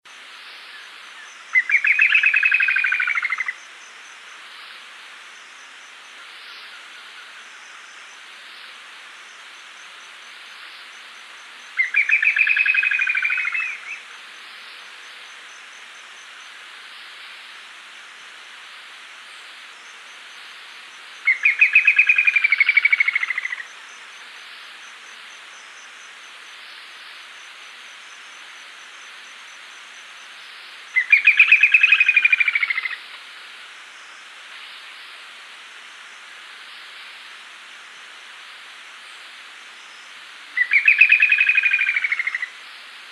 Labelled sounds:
Dusky Antbird (Cercomacroides tyrannina)
- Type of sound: song
- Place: Rio Curiaú, Macapá, Amapá, Brazil
- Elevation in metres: 15
- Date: 1996-11-19 6:15